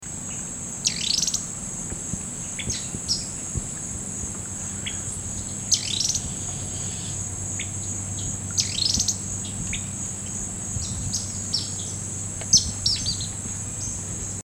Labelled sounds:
River Tyrannulet (Serpophaga hypoleuca)
- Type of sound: call
- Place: Careiro da Várzea, Amazonas, Brazil
- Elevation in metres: 10
- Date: 2018-12-16 07:00